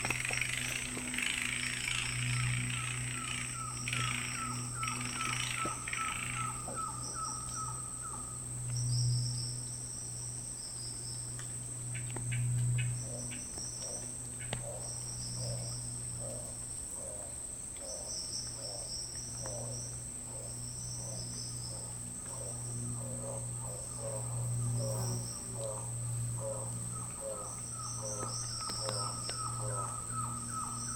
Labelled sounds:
Black-girdled Barbet (Capito dayi)
- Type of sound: call
- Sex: female, male
- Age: adult
- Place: Ramal do BOPE -- Ponte sobre o rio das garças, Brazil
- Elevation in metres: 90
- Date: 2023-12-14 08:00